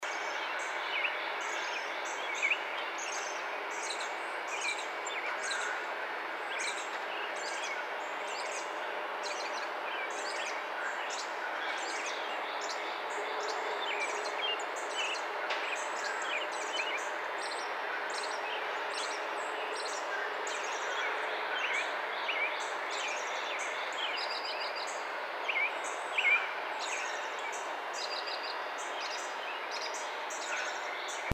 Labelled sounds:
American Robin (Turdus migratorius)
- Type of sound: call, song
- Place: Oxford, Lafayette County, Mississippi, United States
- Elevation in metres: 160
- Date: 2016-03-26 07:30
- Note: Natural sound. Perched in the lower branches of a large white oak ~20m away in the forest edge beside a baseball field. 29-acre estate centrally located in Oxford, MS consisting of antebellum home surrounded by lawns and adjacent forest. Privet hedges and small thickets divide the grounds into distinct lawn units. Bordered on all sides by mature oak-hickory forest. Forest edge consists of oak spp, hickory spp, red cedar, mulberry, with understory along the edge dominated by privet (Ligustrum sp.). Grounds around the house include isolated trees and manicured hedges. A path from the end of the parking area leads northward ~1 km through the forest to the northern edge of the property abutting the University of Mississippi campus Edited in Adobe Audition. Butterworth high-pass filter, order 3, cutoff frequency 800 Hz Fostex FR-2 digital recorder with Sennheiser microphone and Telinga pro 22" parabolic reflector